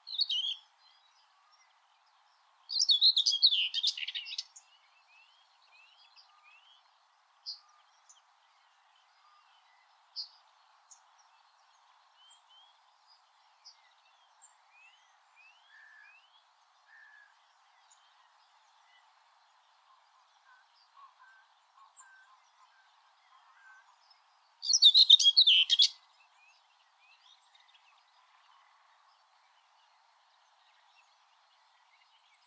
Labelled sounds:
Common Whitethroat (Curruca communis)
- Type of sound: song